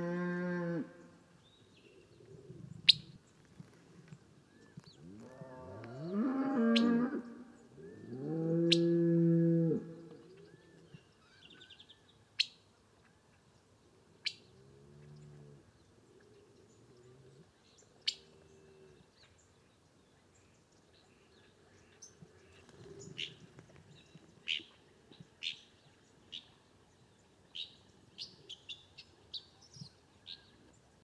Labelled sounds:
Dickcissel (Spiza americana)
- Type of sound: call